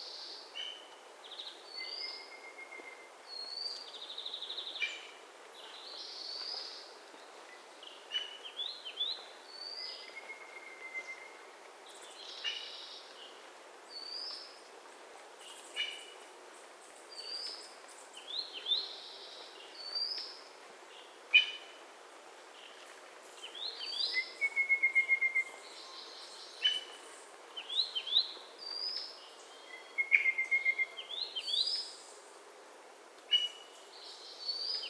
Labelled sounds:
Lady Amherst's Pheasant (Chrysolophus amherstiae)